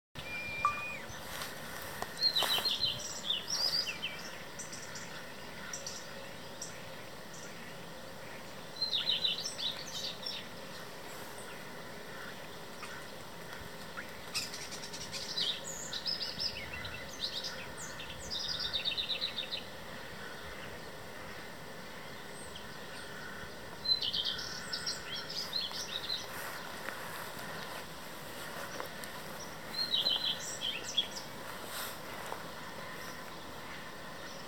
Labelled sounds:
Common Redstart (Phoenicurus phoenicurus)
- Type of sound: mimicry/imitation, song
- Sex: male
- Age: adult
- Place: Chalon-sur-Saône, Saône-et-Loire, Bourgogne-Franche-Comté, France
- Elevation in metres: 180
- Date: 2020-04-12 08:00